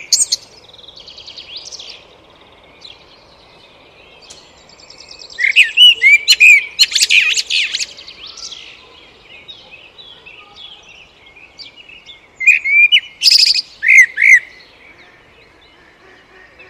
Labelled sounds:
Common Blackbird (Turdus merula)
- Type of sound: song